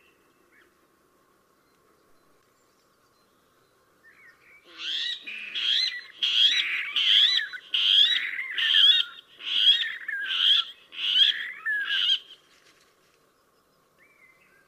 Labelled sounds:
Water Rail (Rallus aquaticus)
- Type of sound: call